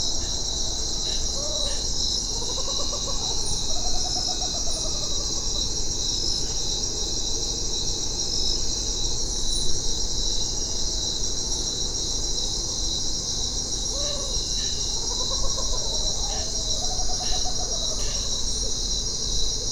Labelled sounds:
Pacific Screech Owl (Megascops cooperi)
- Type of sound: song